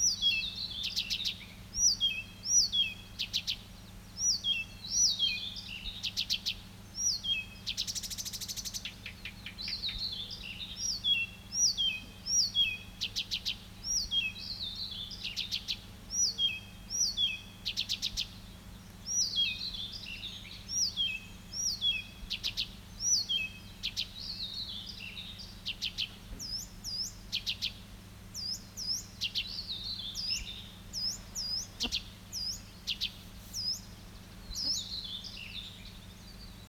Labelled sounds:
Blyth's Reed Warbler (Acrocephalus dumetorum)
- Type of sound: song